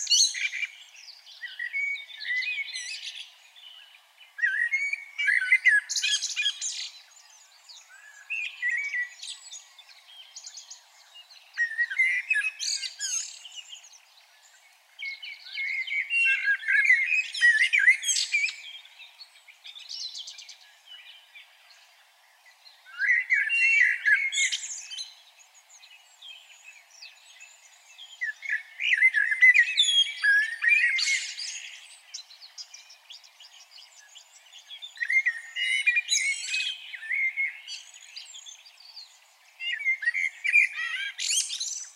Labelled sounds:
Common Blackbird (Turdus merula)
- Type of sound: song